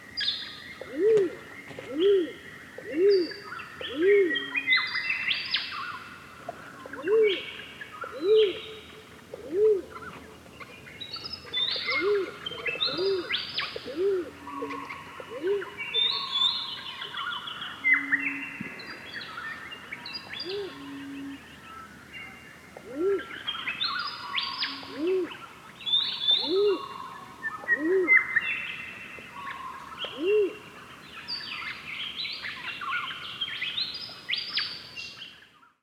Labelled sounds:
Crested Pigeon (Ocyphaps lophotes)
- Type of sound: song